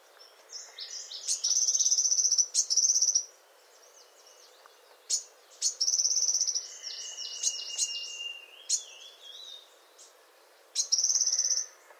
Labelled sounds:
Green-tailed Sunbird (Aethopyga nipalensis)
- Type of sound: call, rattle
- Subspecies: angkanensis
- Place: Doi Inthanon National Park, Chiang Mai, Thailand
- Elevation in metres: 1600
- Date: 2015-02-21 15:30